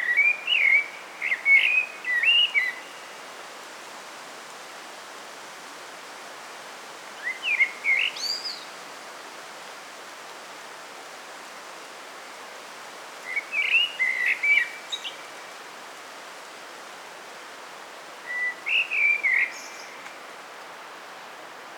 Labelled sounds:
Common Blackbird (Turdus merula)
- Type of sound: song